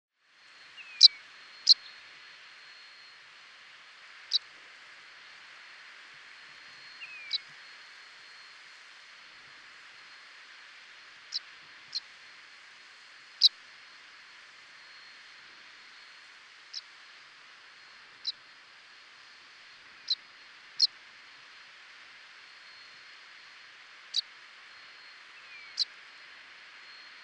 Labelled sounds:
Plain-backed Pipit (Anthus leucophrys)
- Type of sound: call
- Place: Nyachisala Forest, Kakoma, Mwinilunga, Northwestern Province, Zambia
- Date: 2019-09-18 10:30